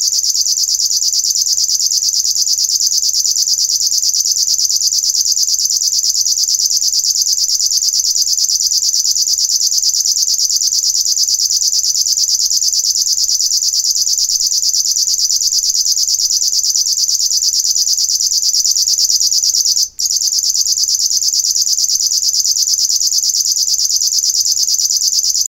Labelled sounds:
River Warbler (Locustella fluviatilis)
- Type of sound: call